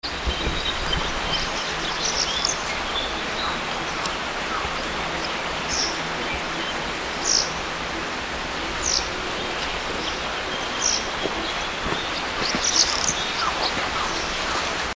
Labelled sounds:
Black-capped Swallow (Atticora pileata)
- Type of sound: call
- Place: Fuentes Georginas, Quetzaltenango, Guatemala
- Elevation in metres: 2300
- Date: 2013-03-07 14:30
- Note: Several birds sitting on the wires over the valley